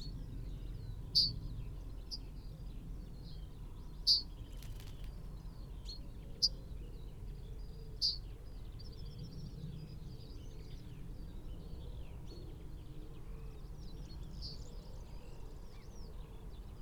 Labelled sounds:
Yellowhammer (Emberiza citrinella)
- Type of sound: call